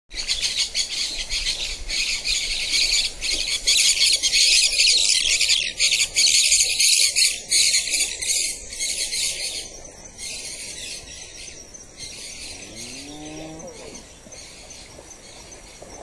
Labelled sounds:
Maroon-bellied Parakeet (Pyrrhura frontalis)
- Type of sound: song
- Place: Alrededores Paso Centurión, Cerro Largo, Uruguay
- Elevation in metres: 70
- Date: 2015-04-10 10:30